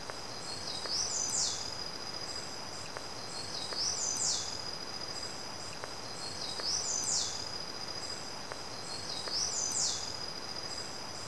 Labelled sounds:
Golden-crowned Warbler (Basileuterus culicivorus)
- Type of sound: song
- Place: PP Urugua-i, Misiones, Argentina
- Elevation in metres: 320
- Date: 2019-05-05 08:30
- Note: the recording was made with a cell phone in the Uruguai Park, Misiones. The recording was edited